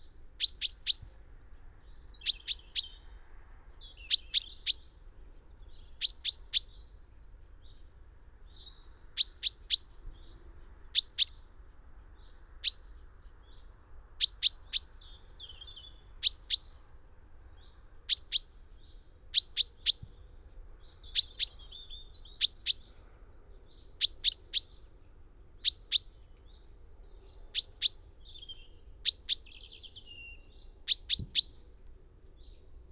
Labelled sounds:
Common Chaffinch (Fringilla coelebs)
- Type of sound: call